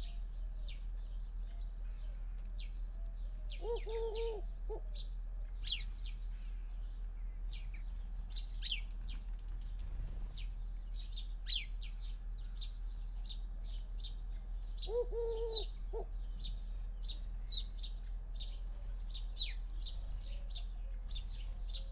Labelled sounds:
Eurasian Collared Dove (Streptopelia decaocto)